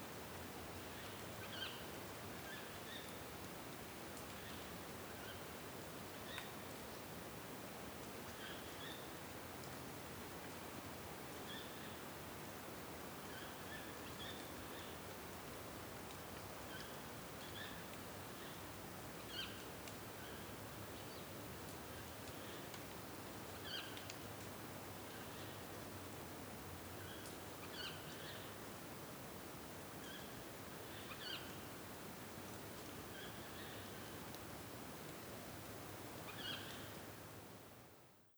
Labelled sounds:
Tawny Owl (Strix aluco)